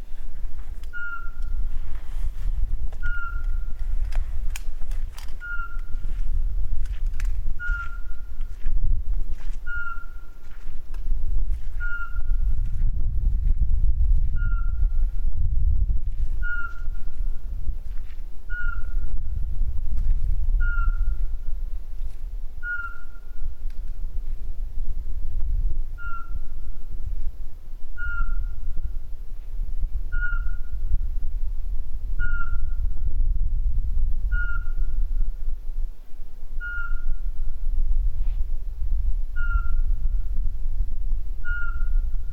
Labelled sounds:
Eurasian Pygmy Owl (Glaucidium passerinum)